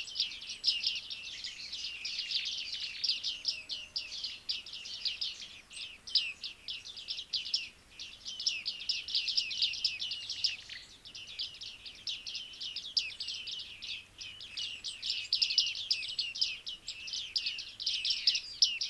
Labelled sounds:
Bearded Reedling (Panurus biarmicus)
- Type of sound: call